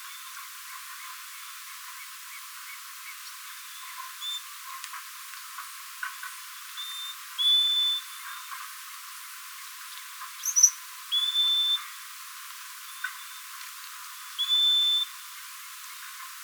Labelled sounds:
Purple-throated Euphonia (Euphonia chlorotica)
- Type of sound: call